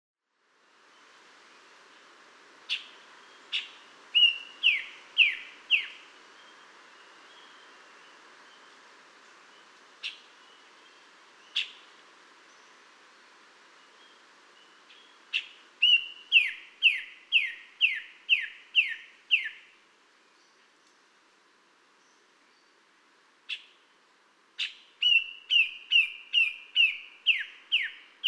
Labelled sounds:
Sharpe's Greenbul (Phyllastrephus alfredi)
- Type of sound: call, song
- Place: Chowo forest, Nyika NP, Zambia
- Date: 2017-12-09 06:00